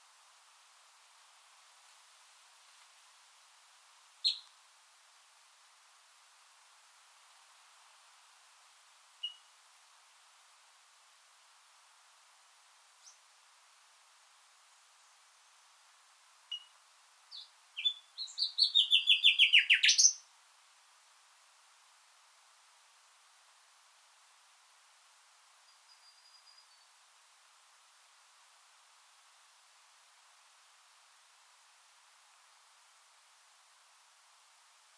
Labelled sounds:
Noisy Scrubbird (Atrichornis clamosus)
- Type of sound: song